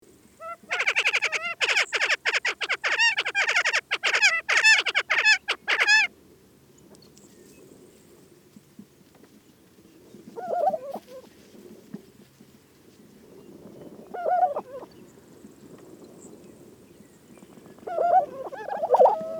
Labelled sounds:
Lesser Prairie Chicken (Tympanuchus pallidicinctus)
- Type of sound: lekking
- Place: Prowers County, Colorado, United States
- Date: 2009-05-07 05:30
- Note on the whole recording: am agressive bout of cackling calls from two males; in the 2 hours I observed these birds this was the most agressive single cut of cackling. Also booming and more cackling calls throughout the cut